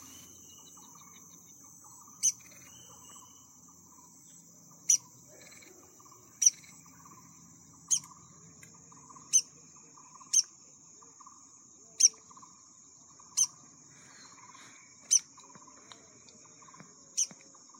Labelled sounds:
Black-throated Sunbird (Aethopyga saturata)
- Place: Fraser's Hill, Malaysia
- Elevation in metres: 1200
- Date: 2019-08-31 11:33